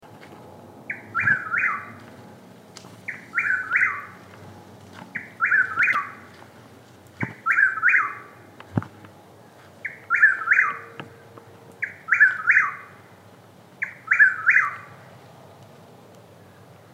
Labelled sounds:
Chuck-will's-widow (Antrostomus carolinensis)
- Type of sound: song
- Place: Walnut Grove campsite, Milford Lake SP, Geary County, Kansas, United States
- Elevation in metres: 360
- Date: 2017-05-11 21:08
- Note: Natural song from bird in taller deciduous and juniper woods near ravine adjacent to campgrounds. Noise below 100Hz filtered